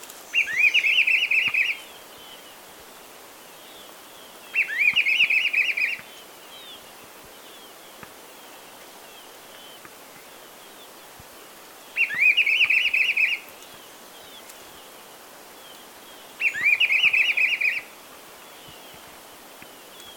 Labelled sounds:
Bar-winged Wren-Babbler (Spelaeornis troglodytoides)
- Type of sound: song
- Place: Eaglenest Pass, Eaglenest WLS, Arunachal Pradesh, India
- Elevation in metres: 2790
- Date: 2017-03-17 06:15